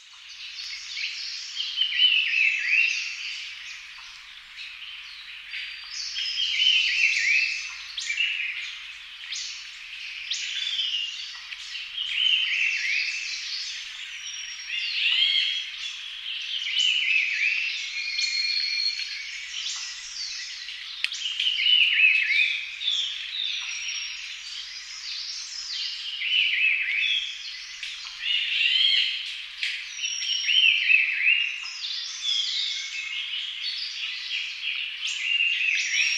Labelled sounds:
Brown-cheeked Fulvetta (Alcippe poioicephala)
- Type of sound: song
- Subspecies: haringtoniae
- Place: Doi Inthanon National Park, Chiang Mai, Thailand
- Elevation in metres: 1600
- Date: 2014-12-03 17:30